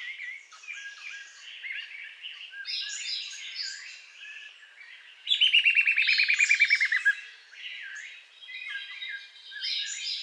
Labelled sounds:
Ivory-billed Woodcreeper (Xiphorhynchus flavigaster)
- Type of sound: song